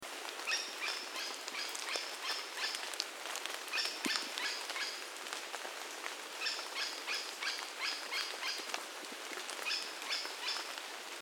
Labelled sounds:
Bay Woodpecker (Blythipicus pyrrhotis)
- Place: Watertank Trail, Tam Dao, Vietnam
- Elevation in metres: 900
- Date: 2011-02-15 16:50
- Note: Watertank Trail, foggy. Reminds me of a woodpecker